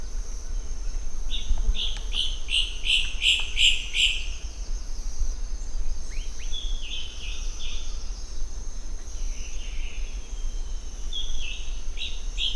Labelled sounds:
Black-billed Scythebill (Campylorhamphus falcularius)
- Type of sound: song
- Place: Macarani, Bahia, Brazil
- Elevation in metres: 400
- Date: 2016-09-29 17:30